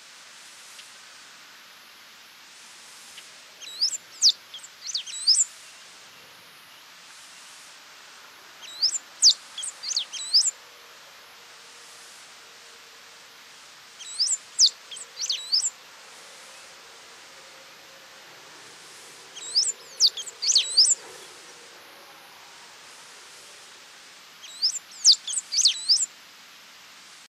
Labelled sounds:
Pampa Finch (Embernagra platensis)